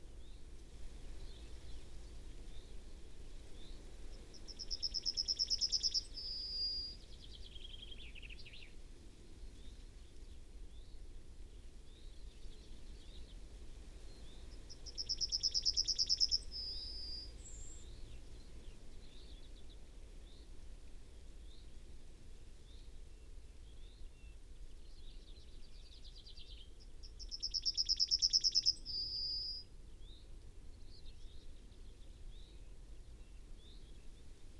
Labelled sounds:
Yellowhammer (Emberiza citrinella)
- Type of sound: song